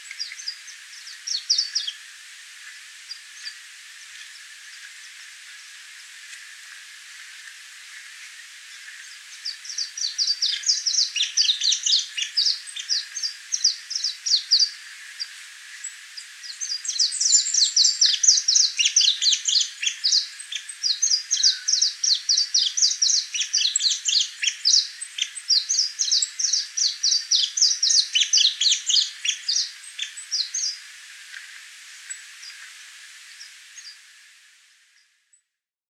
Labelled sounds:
Chestnut-bellied Flowerpiercer (Diglossa gloriosissima)
- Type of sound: song